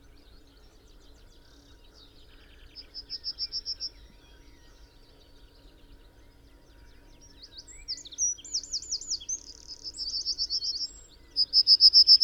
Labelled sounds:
Yellowhammer (Emberiza citrinella)
- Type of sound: song